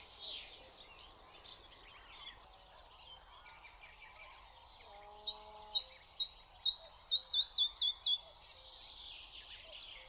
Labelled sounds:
Red-breasted Flycatcher (Ficedula parva)
- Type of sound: song